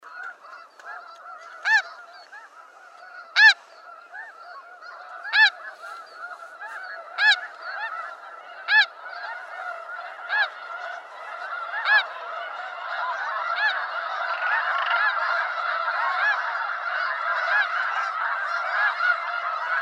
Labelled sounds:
Snow Goose (Anser caerulescens)
- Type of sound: call
- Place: Sonny Bono Salton Sea NWR--Unit 1, Imperial County, California, United States
- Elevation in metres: -70
- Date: 2019-02-06 07:06
- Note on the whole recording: single bird in flight then general flock noises